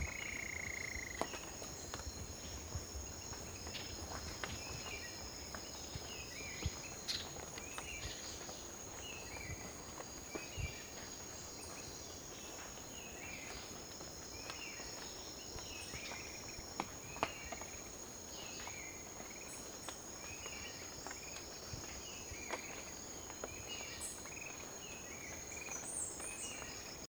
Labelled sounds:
Spot-crowned Antvireo (Dysithamnus puncticeps)